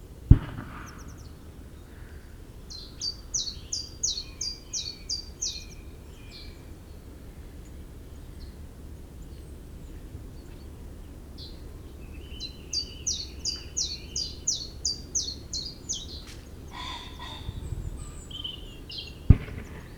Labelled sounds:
Common Chiffchaff (Phylloscopus collybita)
- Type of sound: song